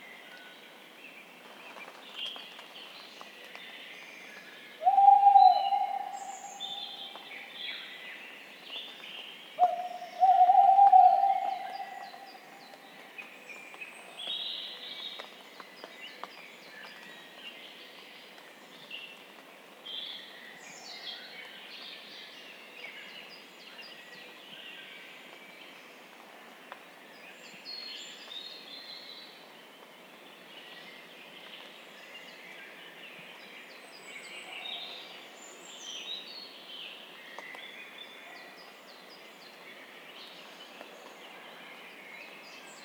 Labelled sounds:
Tawny Owl (Strix aluco)
- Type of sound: song